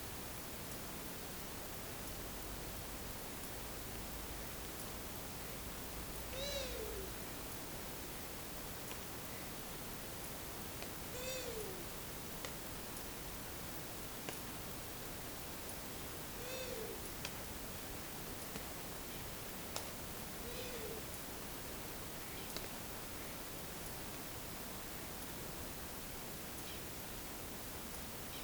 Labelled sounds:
Long-eared Owl (Asio otus)
- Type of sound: song